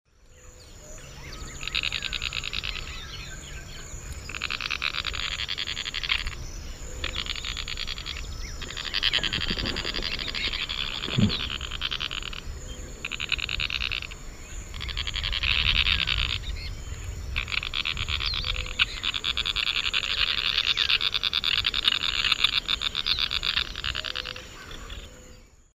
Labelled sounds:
White-bellied Spinetail (Mazaria propinqua)
- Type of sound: call
- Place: Orellana: river island at Añangu, Ecuador
- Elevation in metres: 220